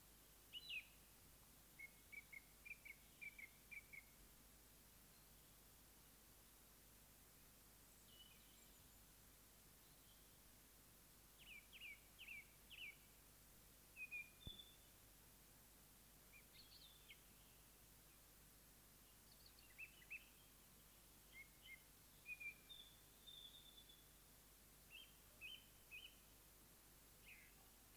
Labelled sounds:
Song Thrush (Turdus philomelos)
- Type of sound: song